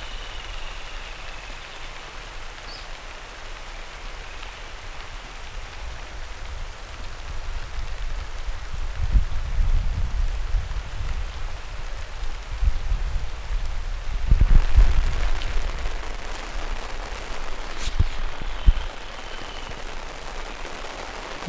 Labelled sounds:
Rufous-sided Crake (Laterallus melanophaius)
- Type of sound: song